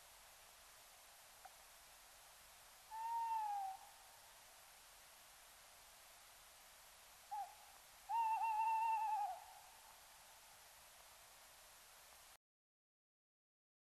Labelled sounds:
Tawny Owl (Strix aluco)
- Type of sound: song